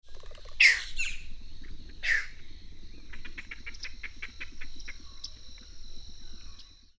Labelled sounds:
Green Heron (Butorides virescens)
- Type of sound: call
- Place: Ochopee, Collier County, Florida, United States
- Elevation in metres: 0
- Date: 2022-02-25 07:00